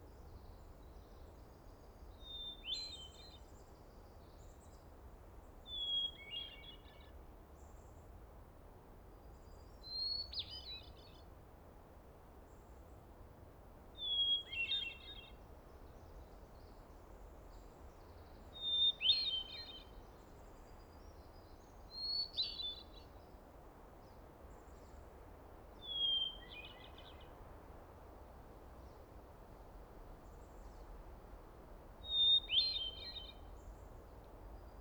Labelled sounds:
Hermit Thrush (Catharus guttatus)
- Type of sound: song